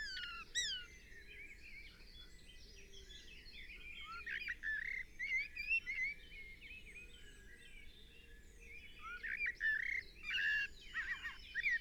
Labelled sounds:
Common Blackbird (Turdus merula)
- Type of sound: song